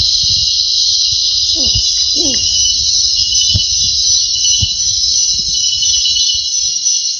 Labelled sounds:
Rufous Fishing Owl (Scotopelia ussheri)
- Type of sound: call
- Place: Bangolo, Dix-Huit Montagnes; SW corner of Mt Peko National Park, Ivory Coast
- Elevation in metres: 280
- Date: 2001-02-24 19:00